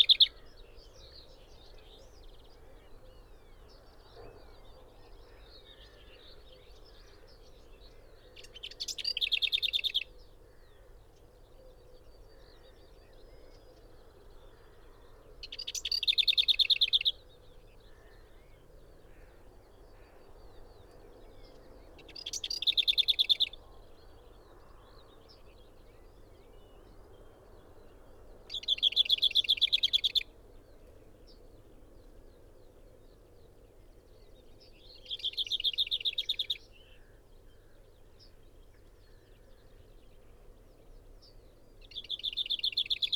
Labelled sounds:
Lesser Whitethroat (Curruca curruca)
- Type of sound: song